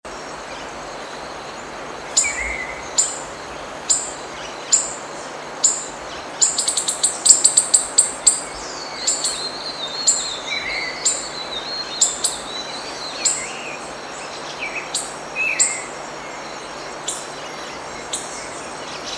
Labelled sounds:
Blue-headed Fantail (Rhipidura cyaniceps)
- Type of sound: call
- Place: Balbalasang, Balbalan, Kalinga Province, Luzon, Philippines
- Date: 2009-01-04